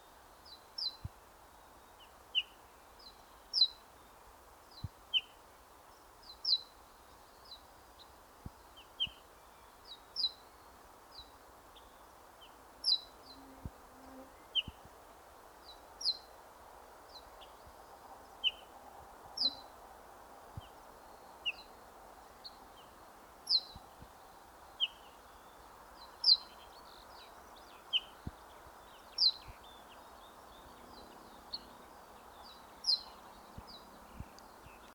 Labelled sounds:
Ortolan Bunting (Emberiza hortulana)
- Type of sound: call